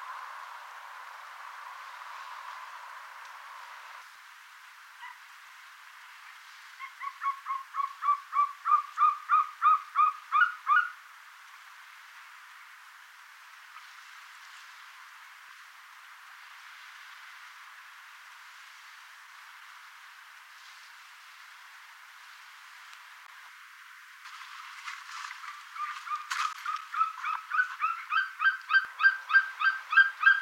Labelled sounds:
Golden Eagle (Aquila chrysaetos)
- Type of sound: song